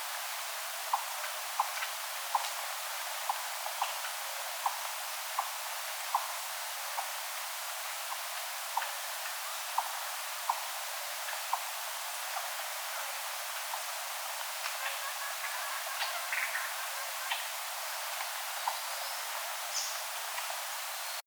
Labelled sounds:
Green Barbet (Stactolaema olivacea)
- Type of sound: call